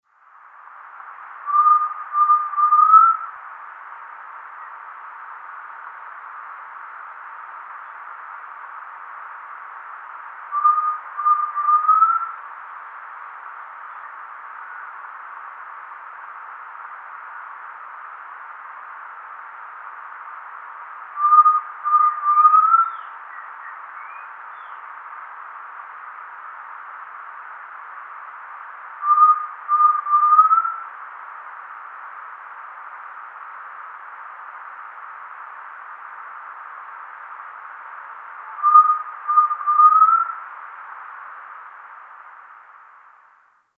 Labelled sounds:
Undulated Tinamou (Crypturellus undulatus)
- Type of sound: song
- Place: Fazenda das Araras, Ruta Transpantaneira, Pocone, Mato Grosso, Brazil
- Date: 1992-02-21